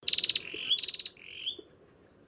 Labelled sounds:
Cambodian Tailorbird (Orthotomus chaktomuk)
- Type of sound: call
- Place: Phnom Penh, Russei Keo, Phnom Penh, Cambodia
- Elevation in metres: 10
- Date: 2015-03-15 13:00